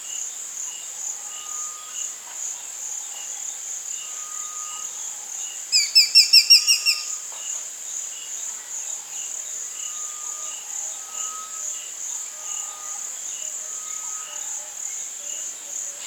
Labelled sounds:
Little Sparrowhawk (Accipiter minullus)
- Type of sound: call